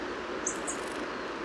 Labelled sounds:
Black-faced Bunting (Emberiza spodocephala)
- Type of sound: call
- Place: Dongyin Nursery, Taiwan
- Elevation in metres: 20
- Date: 2020-04-13 18:00